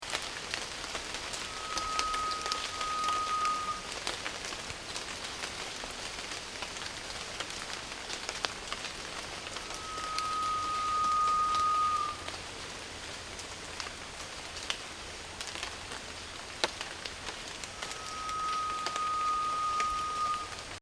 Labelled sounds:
Rail-babbler (Eupetes macrocerus)
- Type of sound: call
- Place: Panti Bird Sanctuary, Johor, Malaysia
- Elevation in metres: 30
- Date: 2017-04-17 13:30
- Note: Bird was calling on a log